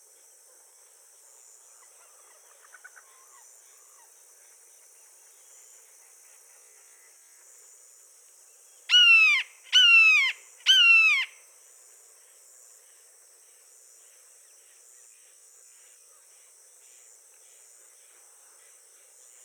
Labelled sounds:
Red-shouldered Hawk (Buteo lineatus)